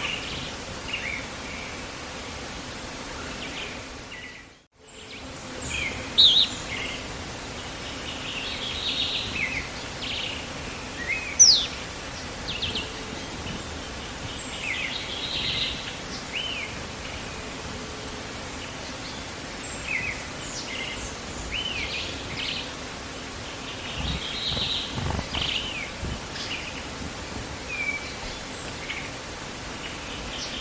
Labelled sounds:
Greenish Elaenia (Myiopagis viridicata)
- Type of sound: calls